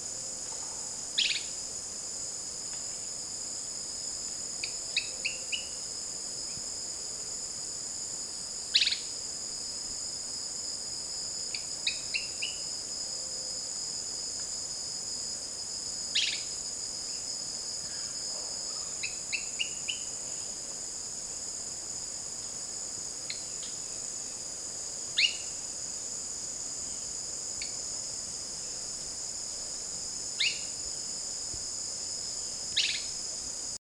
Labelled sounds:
Stripe-necked Tody-Tyrant (Hemitriccus striaticollis)
- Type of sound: song